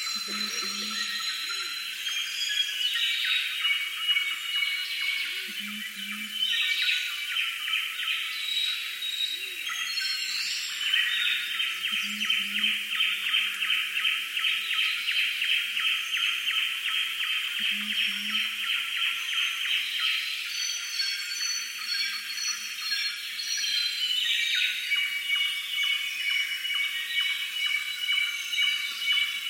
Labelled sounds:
Bare-throated Whistler (Pachycephala nudigula)
- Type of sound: song